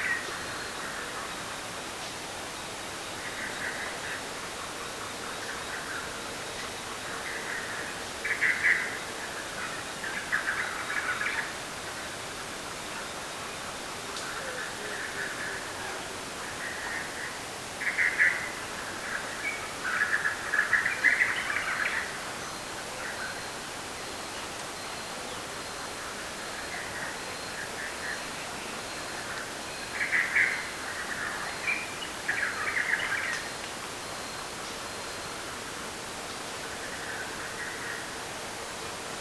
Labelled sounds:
Little Greenbul (Eurillas virens)
- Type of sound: song